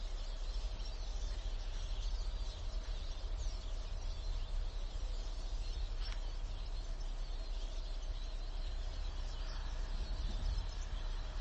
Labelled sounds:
Eurasian Siskin (Spinus spinus)
- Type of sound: call, song
- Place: Gmina Kęty (near Kęty), Powiat oświęcimski, Małopolskie, Poland
- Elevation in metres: 280
- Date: 2021-03-20 14:24